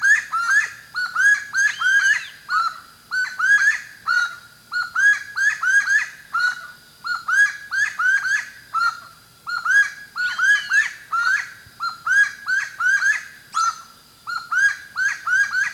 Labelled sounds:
Slaty-breasted Wood Rail (Aramides saracura)
- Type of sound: ID certainty 100%. (Archiv. tape 323 side B track 27 seq. A)